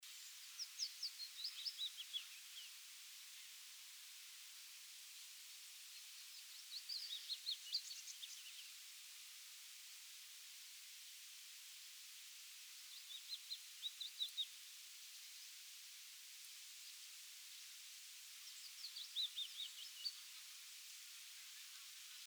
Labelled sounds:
Willow Warbler (Phylloscopus trochilus)
- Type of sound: song
- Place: Gebrande Kamp, Milsbeek, Netherlands
- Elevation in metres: 10
- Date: 2018-08-13 09:00